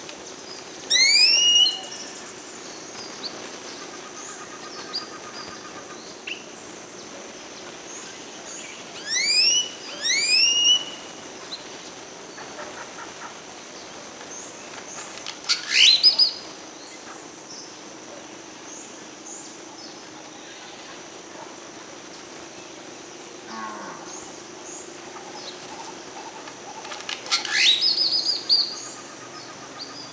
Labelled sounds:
Great-tailed Grackle (Quiscalus mexicanus)
- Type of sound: call, song
- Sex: male
- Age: adult
- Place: La Virgen, Sarapiqui, Heredia Province, Costa Rica
- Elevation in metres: 190
- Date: 2024-02-05 06:30